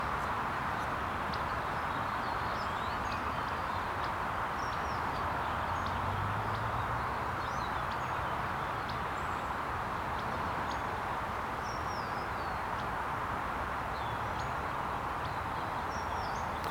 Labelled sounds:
American Grey Flycatcher (Empidonax wrightii)
- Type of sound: call
- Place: Sunnyvale, Santa Clara County, California, United States
- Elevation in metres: 0
- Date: 2016-05-04 07:30
- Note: Seen on an excellent migration day in the south San Francisco Bay ahead of an incoming storm. Also during an exceptional spring season for this species in central coastal California